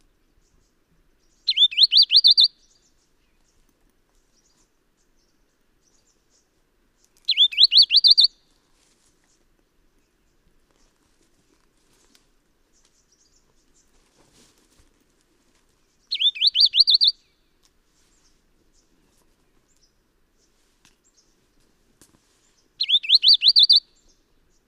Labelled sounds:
Mishmi Wren-Babbler (Spelaeornis badeigularis)
- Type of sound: song